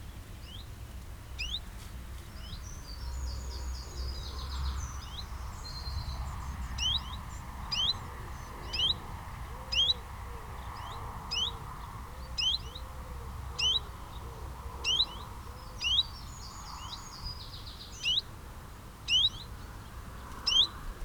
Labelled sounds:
Common Chiffchaff (Phylloscopus collybita)
- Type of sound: call